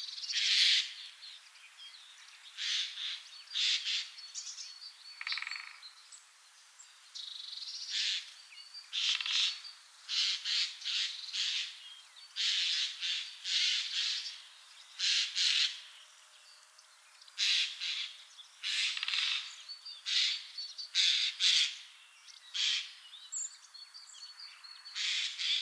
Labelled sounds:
Eurasian Jay (Garrulus glandarius)